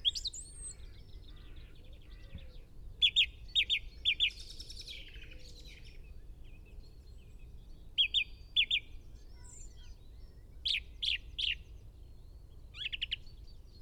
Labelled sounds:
Song Thrush (Turdus philomelos)
- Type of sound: song